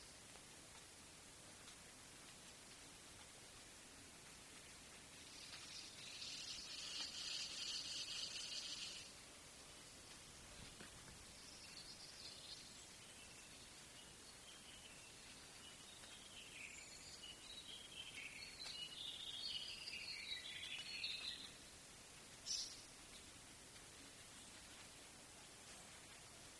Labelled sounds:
White-browed Shortwing (Brachypteryx montana)
- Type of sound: song